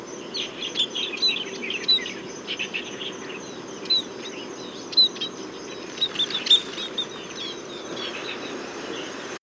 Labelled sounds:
Scaly-breasted Munia (Lonchura punctulata)
- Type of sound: call
- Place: Jiji Wuchang Temple, Taiwan
- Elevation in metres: 240
- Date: 2020-10-21 08:00